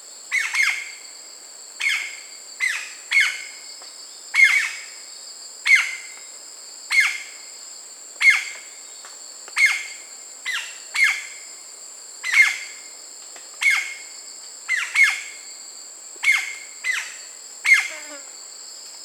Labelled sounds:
White-bellied Woodpecker (Dryocopus javensis)
- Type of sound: call